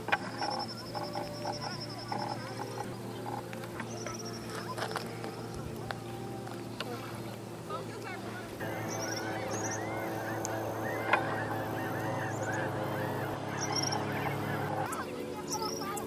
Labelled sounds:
Tropical Kingbird (Tyrannus melancholicus)
- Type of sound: song
- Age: adult
- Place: Condomínio Mansões do Araguaia - Nova Crixás, Goiás, Brazil
- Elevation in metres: 240
- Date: 2023-10-13 18:15
- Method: in the hand